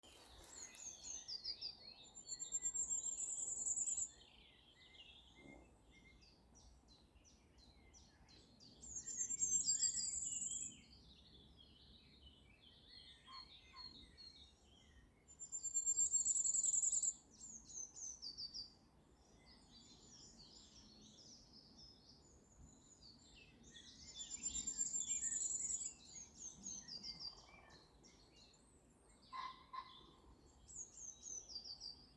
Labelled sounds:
Common Firecrest (Regulus ignicapilla)
- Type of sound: song
- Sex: male
- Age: adult
- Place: Borough of Waverley (near Frensham), Surrey, England, United Kingdom
- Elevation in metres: 70
- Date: 2024-03-31 09:38